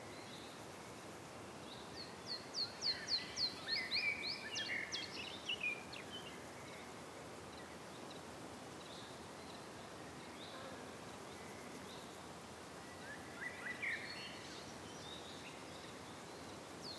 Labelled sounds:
Common Chiffchaff (Phylloscopus collybita)